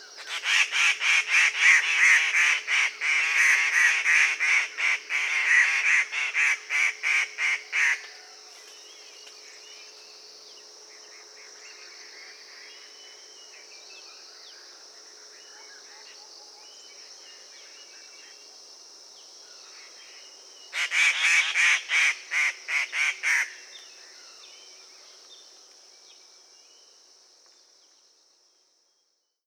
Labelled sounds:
Grey Treepie (Dendrocitta formosae)
- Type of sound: call